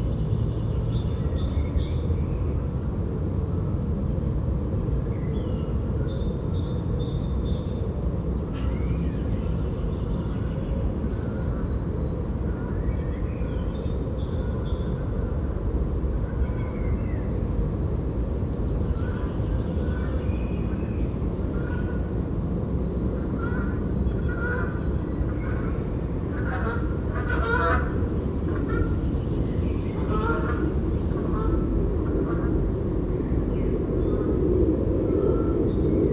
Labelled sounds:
Canada Goose (Branta canadensis)
- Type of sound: flight call